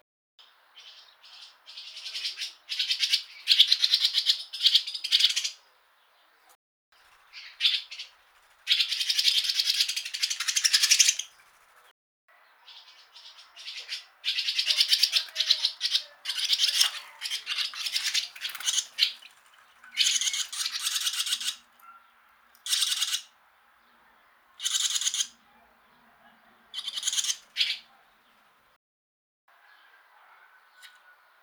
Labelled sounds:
Barn Swallow (Hirundo rustica)
- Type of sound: call